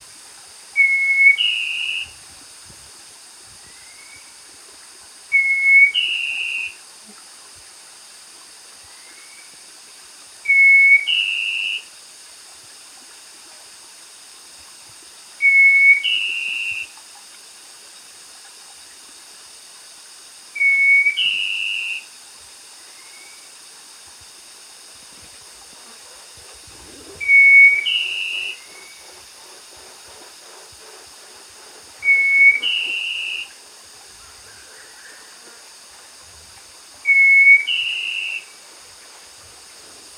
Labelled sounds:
Marbled Wren-Babbler (Turdinus marmoratus)
- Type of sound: song
- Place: Danau Ranau, Bukit Barisan Selatan NP, Lampung, Sumatra, Indonesia
- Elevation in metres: 1600
- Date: 2009-09-10